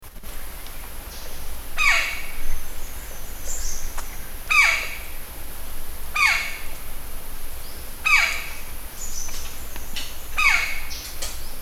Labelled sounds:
White-bellied Woodpecker (Dryocopus javensis)
- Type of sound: call
- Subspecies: feddeni
- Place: Seima Biodiversity Conservation Area - trails behind HQ, Cambodia
- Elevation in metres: 120
- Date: 2012-03-17 11:00
- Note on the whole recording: Natural calls whilst feeding. Pair seen and both birds heard on this track. The second bird, probably the female, gives a quieter call on a couple of occasions. Same birds as on XC97859